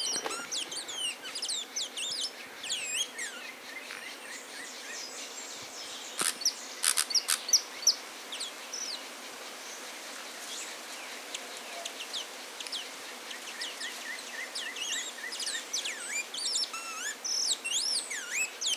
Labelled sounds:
Saffron Finch (Sicalis flaveola)
- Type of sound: song